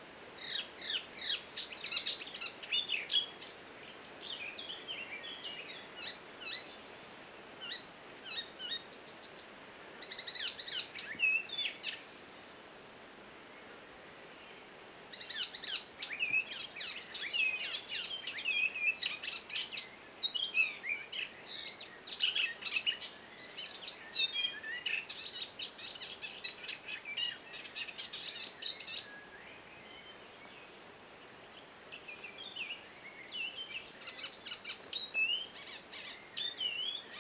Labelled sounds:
Icterine Warbler (Hippolais icterina)
- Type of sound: song